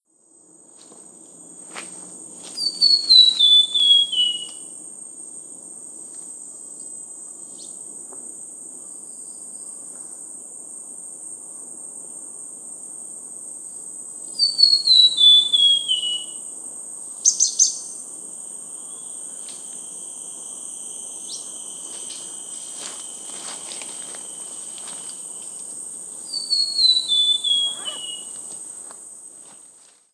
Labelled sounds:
Brown Fulvetta (Alcippe brunneicauda)
- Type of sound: song
- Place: Mersing (near Endau), Johor, Malaysia
- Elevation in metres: 10
- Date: 2015-05-30 11:00